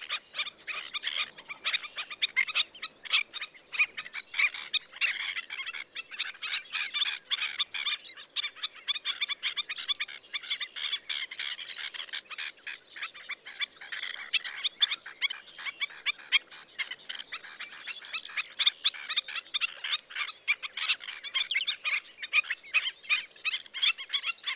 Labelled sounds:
Black-necked Stilt (Himantopus mexicanus)